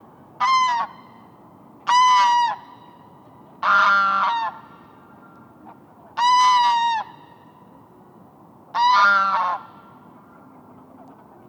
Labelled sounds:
Greylag Goose (Anser anser)
- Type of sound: call
- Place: Great Britain (near Moor Monkton), North Yorkshire, England, United Kingdom
- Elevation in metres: 20
- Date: 2021-11-17 05:30
- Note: call individual at roost; unmodified recording